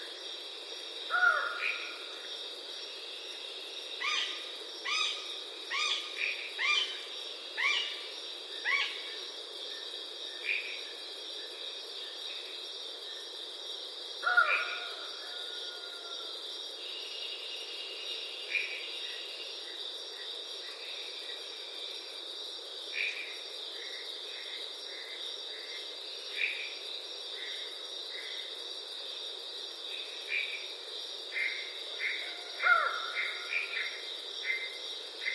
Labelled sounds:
Giant Scops Owl (Otus gurneyi)
- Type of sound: call
- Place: Mount Kitanglad Range Natural Park (near Malaybalay City), Bukidnon, Northern Mindanao, Philippines
- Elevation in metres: 1700
- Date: 2016-03-24 04:00
- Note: not sure what second bird is, possibly young Giant Scops Owl